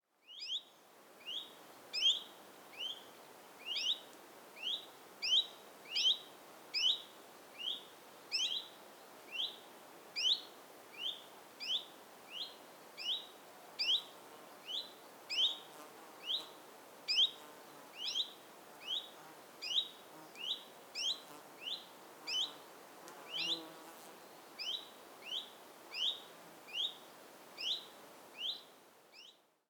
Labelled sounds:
Common Chiffchaff (Phylloscopus collybita)
- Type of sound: call
- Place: Gmina Jeleśnia (near Námestovo), Żywiec County, Silesian Voivodeship, Poland
- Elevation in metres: 1300
- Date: 2021-08-20 11:50
- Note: Mixed, mountain forest. ME 66, Tascam DR-100 MK III